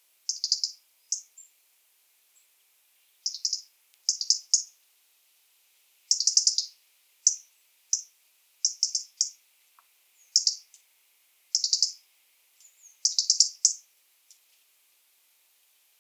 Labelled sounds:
European Robin (Erithacus rubecula)
- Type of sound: call